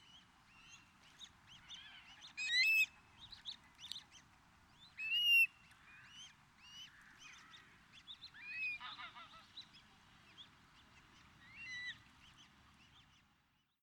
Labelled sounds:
Eurasian Coot (Fulica atra)
- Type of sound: begging call